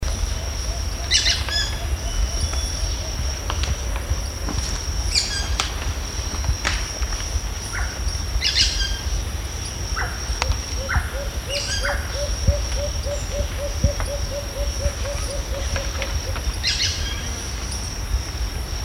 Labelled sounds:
Duchess Lorikeet (Charmosynoides margarethae)
- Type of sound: call
- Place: Baranaigasi Ridge, Makira, Solomon Islands
- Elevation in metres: 900
- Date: 2006-11-30 09:45
- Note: Not seen. Tape ref. A 299-305